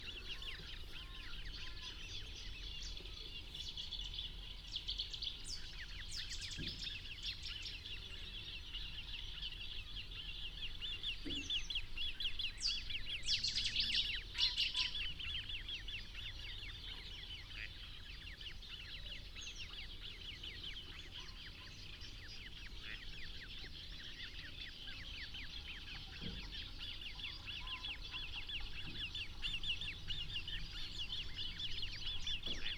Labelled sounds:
Great Crested Grebe (Podiceps cristatus)
- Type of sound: call
- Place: Mendip District, (near Westhay), Somerset, England, United Kingdom
- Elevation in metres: 10
- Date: 2019-04-28 07:51